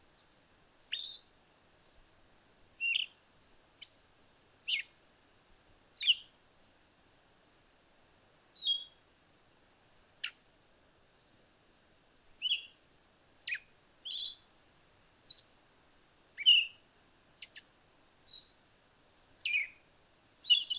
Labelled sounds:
Scaly Thrush (Zoothera dauma)
- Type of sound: song